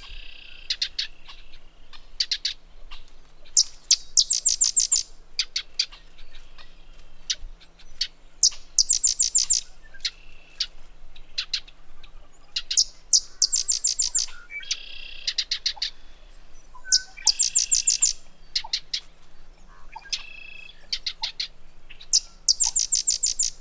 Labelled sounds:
Sedge Wren (Cistothorus stellaris)